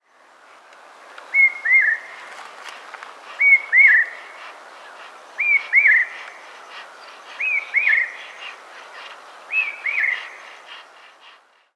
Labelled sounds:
Large Hawk-Cuckoo (Hierococcyx sparverioides)
- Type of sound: song
- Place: Tarkeghyang (near Helambu), Bagmati, Central Region, Nepal
- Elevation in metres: 2600
- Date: 2023-03-30 16:40